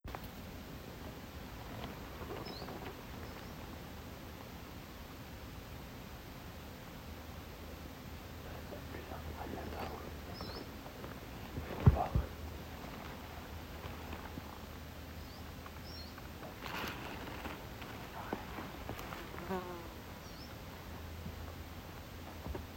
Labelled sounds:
Akikiki (Oreomystis bairdi)
- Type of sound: call
- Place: Alaka'i Wilderness Preserve, Halepa'akai Stream, Kauai, Hawaii, United States
- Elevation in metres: 1300
- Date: 2023-07-27 15:10